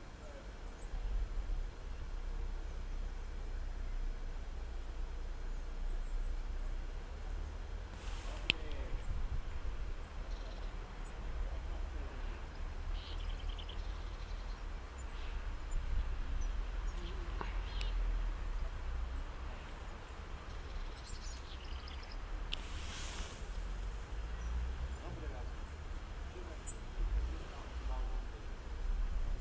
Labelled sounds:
Willow Tit (Poecile montanus)